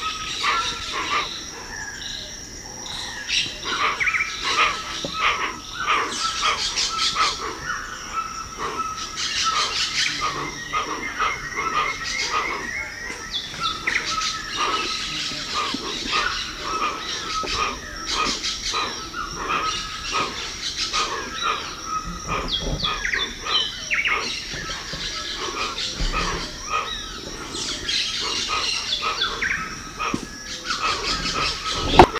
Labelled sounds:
Hoatzin (Opisthocomus hoazin)
- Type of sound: call